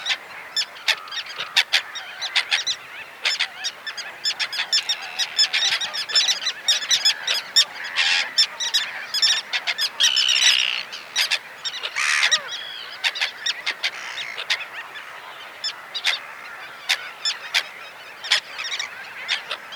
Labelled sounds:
Black-headed Gull (Chroicocephalus ridibundus)
- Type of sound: call, flight call
- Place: Lansargues, Hérault, Occitanie, France
- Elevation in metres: 0
- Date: 2017-06-11 06:30